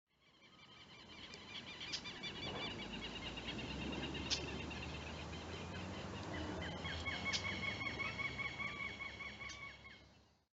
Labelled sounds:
Southern Lapwing (Vanellus chilensis)
- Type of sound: alarm call
- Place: Laguna de la Herrera, Mosquera, Cundinamarca, Colombia
- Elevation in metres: 2500
- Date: 2016-02-21 08:30